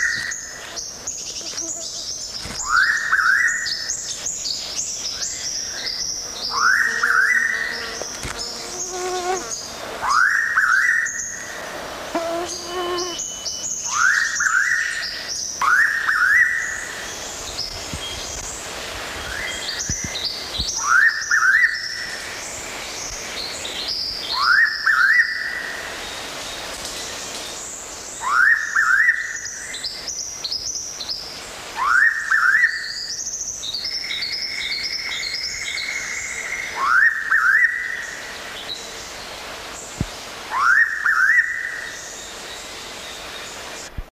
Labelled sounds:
Noisy Pitta (Pitta versicolor)
- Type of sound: song